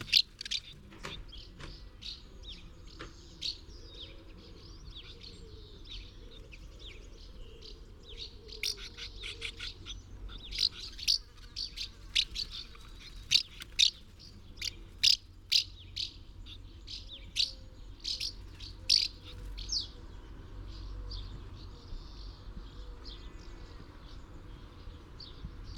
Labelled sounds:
Common House Martin (Delichon urbicum)